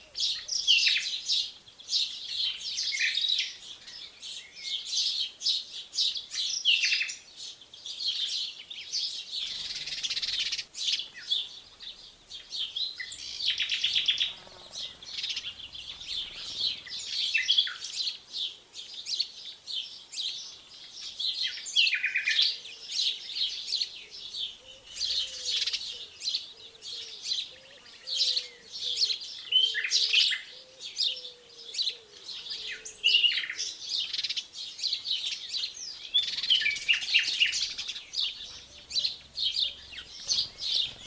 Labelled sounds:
House Sparrow (Passer domesticus)